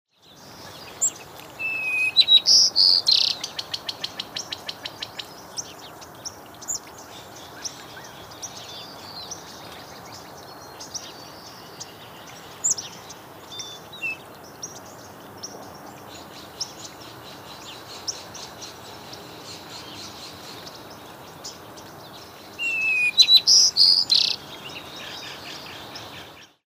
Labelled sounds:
White-crowned Sparrow (Zonotrichia leucophrys)
- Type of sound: song
- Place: Navajo Canyon Open Space Preserve, San Diego, San Diego County, California, United States
- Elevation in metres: 60
- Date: 2017-01-08 08:54